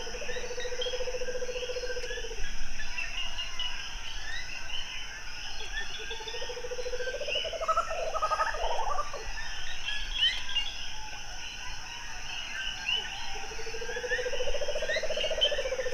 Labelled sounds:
Puerto Rican Owl (Gymnasio nudipes)
- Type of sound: song